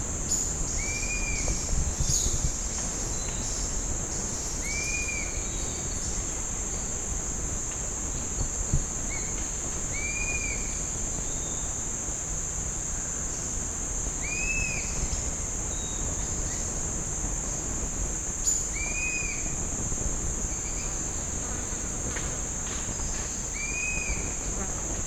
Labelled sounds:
Dusky-capped Flycatcher (Myiarchus tuberculifer)
- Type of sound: song
- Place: Manacapuru, Amazonas, Brazil
- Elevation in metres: 20
- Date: 2016-10-23 06:00